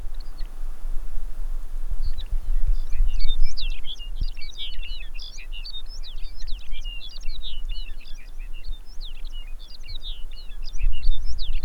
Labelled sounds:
Lapland Longspur (Calcarius lapponicus)
- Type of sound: song
- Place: Allen Creek, United States
- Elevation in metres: 300
- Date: 2011-05-15 22:15
- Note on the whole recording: Two males 'song-dualing' during flight displays